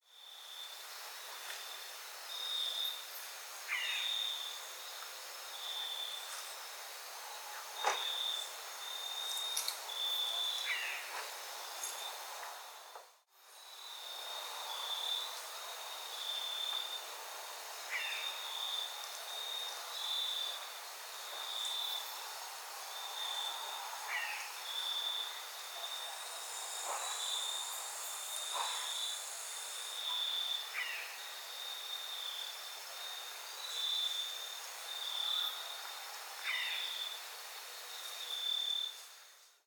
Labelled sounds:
Australian Owlet-nightjar (Aegotheles cristatus)
- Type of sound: call
- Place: Mount Molloy, Queensland, Australia
- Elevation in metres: 400
- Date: 2013-07-28 21:00
- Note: Recorded at Mt. Molloy campsite. Recording was modified slightly: high-pass filtering (< 1000 Hz), amplifying. Interval around 0:13 shortened